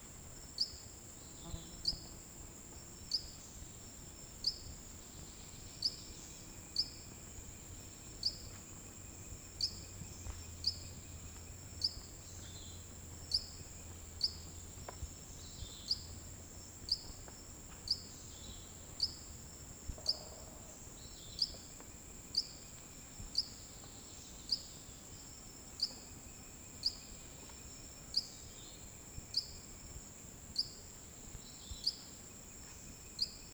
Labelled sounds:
Black-capped Pygmy Tyrant (Myiornis atricapillus)
- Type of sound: call